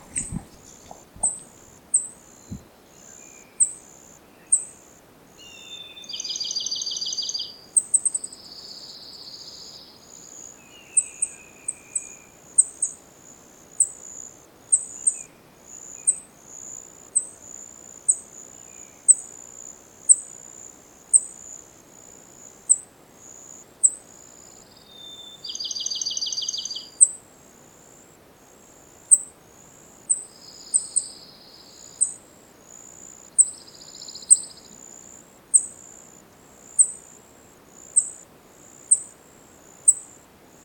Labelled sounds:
Bachman's Sparrow (Peucaea aestivalis)
- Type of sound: call
- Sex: female
- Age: adult
- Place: Mayo, Lafayette County, Florida, United States
- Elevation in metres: 10
- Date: 2021-02-28 11:30
- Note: Presumed female chip notes/call; very close to recordist; male issues typical song in background eliciting excited chipping from the presumed female. Both birds were seen in well maintained Slash Pine forest with open understory mostly herbaceous with a few shrubs